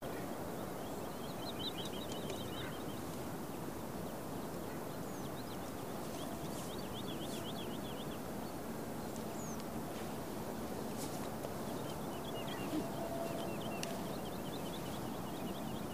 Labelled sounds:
Red-throated Pipit (Anthus cervinus)
- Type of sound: flight call
- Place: Leersumse Veld, Netherlands
- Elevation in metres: 20
- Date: 2020-10-02 8:00